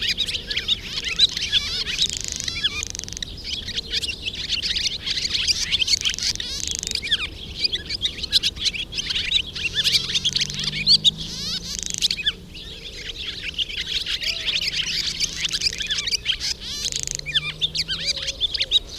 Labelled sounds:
Barn Swallow (Hirundo rustica)